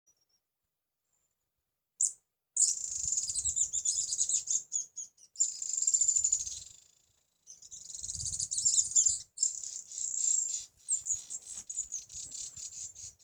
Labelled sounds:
Juan Fernandez Firecrown (Sephanoides fernandensis)
- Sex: male
- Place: Juan Fernández, Valparaiso, Región de Valparaíso, Chile
- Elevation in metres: 460
- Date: 2016-02-28 09:30